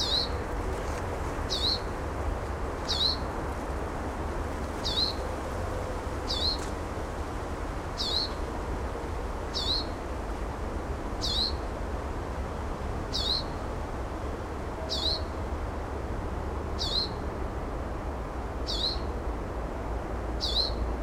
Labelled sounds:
Common Rosefinch (Carpodacus erythrinus)
- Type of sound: begging call